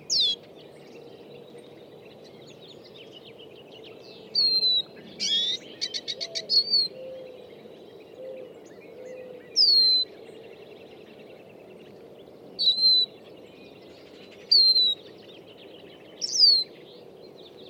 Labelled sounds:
Lesser Goldfinch (Spinus psaltria)
- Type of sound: song